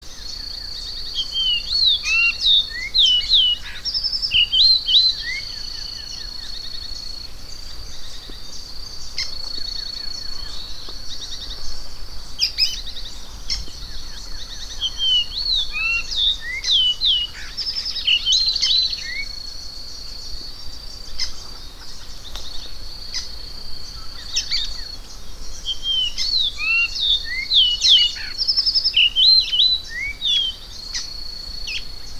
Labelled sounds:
Variable Oriole (Icterus pyrrhopterus)
- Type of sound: song
- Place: Reserva Biológica do Mato Grande - Arroio Grande, Rio Grande do Sul, Brazil
- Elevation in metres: 10
- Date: 2009-02-10 00:00